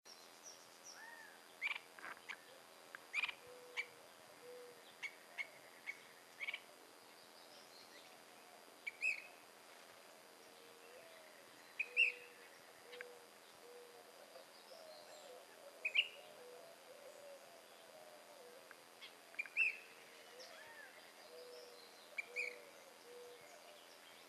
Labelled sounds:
Ash-throated Flycatcher (Myiarchus cinerascens)
- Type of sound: call
- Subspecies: cinerascens
- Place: Portal, Arizona, United States
- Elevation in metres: 1400
- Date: 2011-06-06 06:48